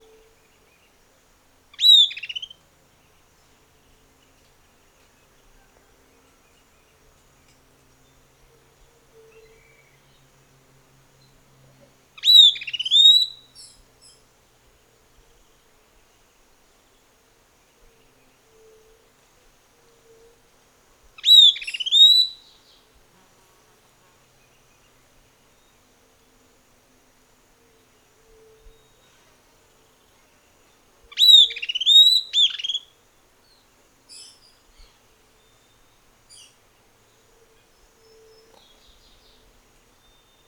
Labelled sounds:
Southern Antpipit (Corythopis delalandi)
- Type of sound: song
- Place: Capela do Alto, São Paulo, Brazil
- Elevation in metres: 550
- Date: 2019-09-08 09:30